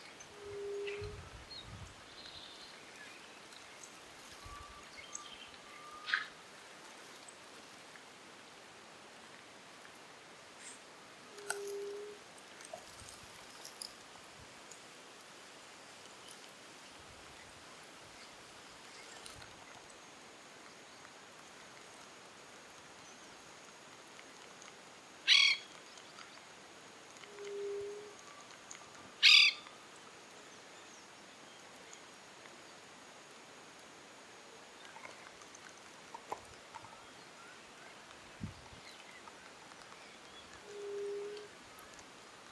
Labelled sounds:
White-tipped Dove (Leptotila verreauxi)
- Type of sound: call
- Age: adult
- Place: Itauçu, Fazenda Serrinha-Goiás, Brazil
- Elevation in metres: 850
- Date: 2022-07-07 9:09